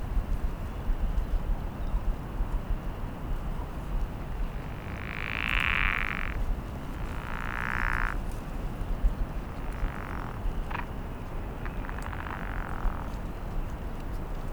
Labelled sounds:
Pickerel Frog (Lithobates palustris)
- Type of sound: advertisement call
- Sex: male
- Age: adult
- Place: GWNF, Bealer's Ferry Pond, Page County, Virginia, United States
- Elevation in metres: 200
- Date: 2024-03-28 12:14